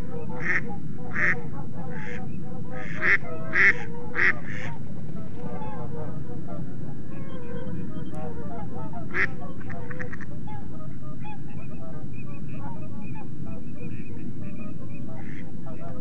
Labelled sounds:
Mallard (Anas platyrhynchos)
- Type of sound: call